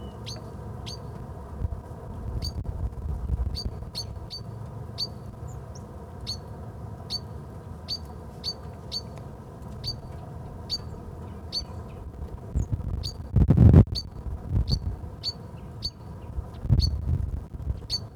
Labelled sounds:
Harris's Sparrow (Zonotrichia querula)
- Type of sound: call, "benk"
- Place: 1 (near Shreveport), Caddo Parish, Louisiana, United States
- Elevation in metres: 50
- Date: 2014-12-07 15:32